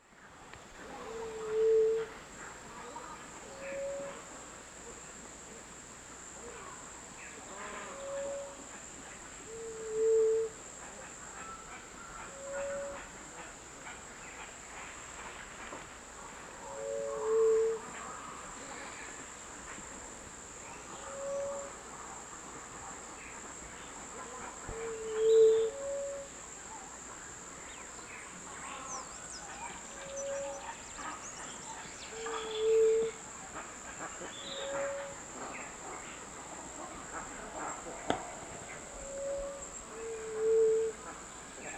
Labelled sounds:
Grey-fronted Dove (Leptotila rufaxilla)
- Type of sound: song
- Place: Finca Altamira, Vereda Guaracuara, San Luis de Palenque, Casanare, Colombia
- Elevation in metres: 170
- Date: 2012-07-09 12:00